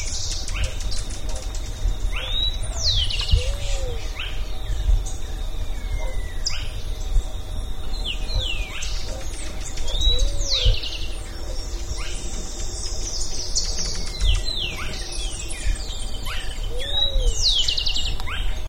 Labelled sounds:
Blackish Tapaculo (Scytalopus latrans)
- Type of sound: song